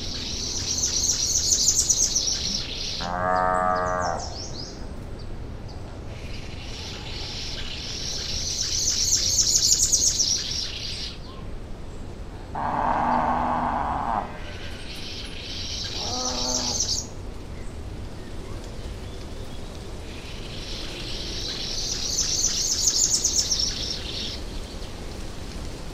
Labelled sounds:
Bananaquit (Coereba flaveola)
- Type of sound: song